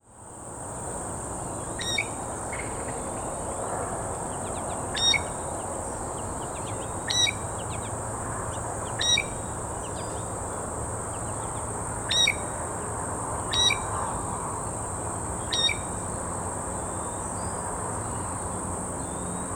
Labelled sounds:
Loggerhead Shrike (Lanius ludovicianus)
- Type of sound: song
- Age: adult
- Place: Cade, St. Martin Parish, Louisiana, United States
- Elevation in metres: 10
- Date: 2022-01-14 09:30
- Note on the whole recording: Recording edited in Audacity by normalizing to -3 dB and applying high-pass filter at 250 Hz. Habitat: open field with woodlots and ponds in general vicinity Weather: 50s F, clear sky, light breeze